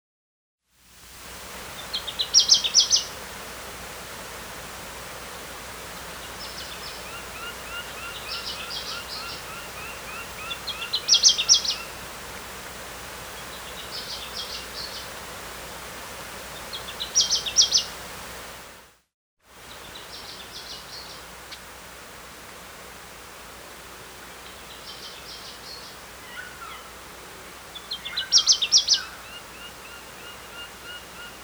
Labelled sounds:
Papuan Scrubwren (Aethomyias papuensis)
- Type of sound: song
- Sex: male
- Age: adult
- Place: Tari Gap, above 'Ambua Lodge', Southern Highlands, Papua New Guinea
- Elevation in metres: 2700
- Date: 1993-10-04 07:00